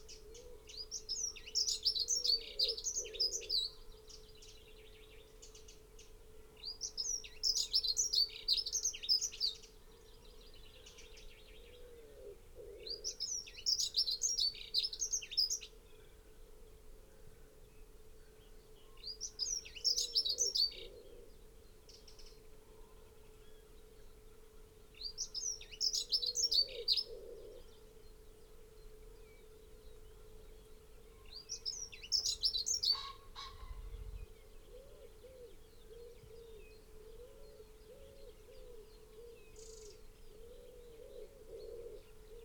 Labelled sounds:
Dunnock (Prunella modularis)
- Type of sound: song